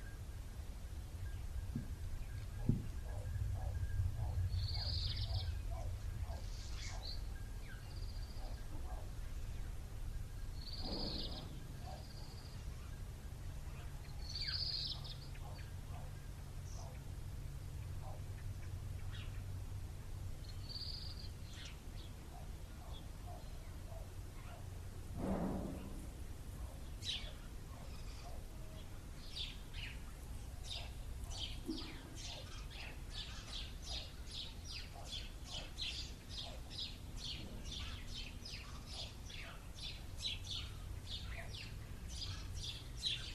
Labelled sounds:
Black Redstart (Phoenicurus ochruros)
- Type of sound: song